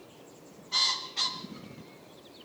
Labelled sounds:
Common Pheasant (Phasianus colchicus)
- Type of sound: song
- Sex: male
- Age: adult
- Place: Daviaud - Marais Neuf, France
- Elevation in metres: 0
- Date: 2023-04-19 10:59